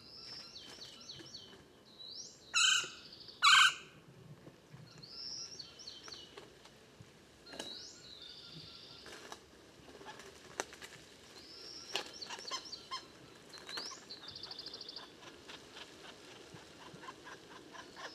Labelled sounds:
Gila Woodpecker (Melanerpes uropygialis)